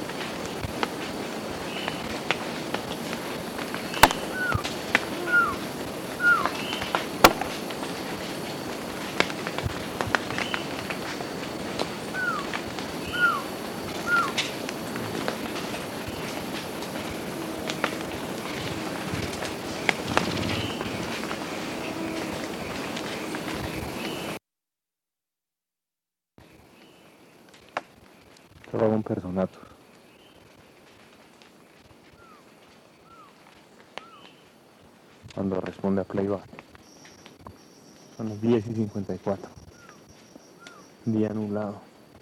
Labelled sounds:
Masked Trogon (Trogon personatus)